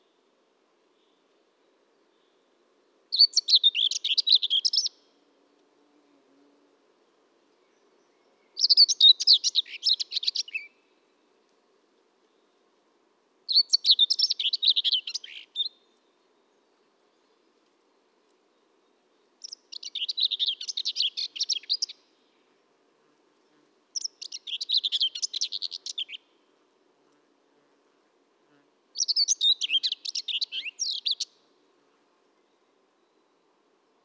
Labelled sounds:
Common Whitethroat (Curruca communis)
- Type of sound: song